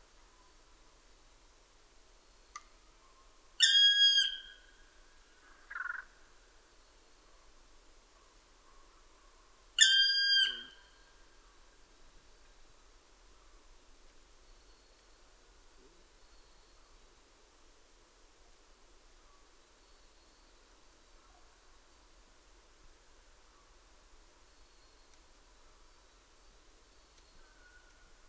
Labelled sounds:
Black Woodpecker (Dryocopus martius)
- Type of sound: song